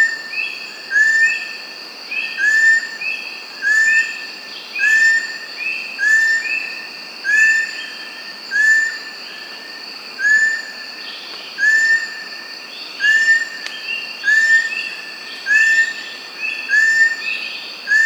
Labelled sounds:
Rufous-collared Kingfisher (Actenoides concretus)
- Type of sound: song